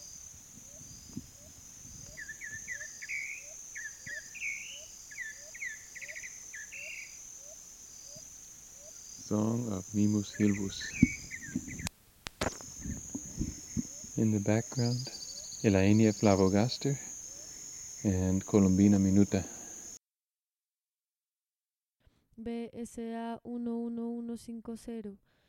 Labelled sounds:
Tropical Mockingbird (Mimus gilvus)
- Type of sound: song